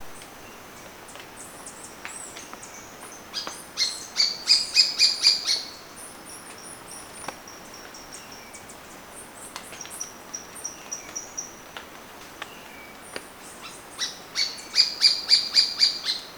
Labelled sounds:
Uniform Treehunter (Thripadectes ignobilis)
- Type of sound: song
- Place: Reserva Natural río Ñambí, Vereda el Barro, Altaquer, Barbacoas, Nariño., Colombia
- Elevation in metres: 1100
- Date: 2014-02-01 09:35
- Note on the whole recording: In mixed flock. Distance: 20 m to mic. ID accurancy: 70%. Habitat: Low montane rain forest. Code: NAMBI _1621. TASCAM DR 100 MKII with Sennheiser ME 66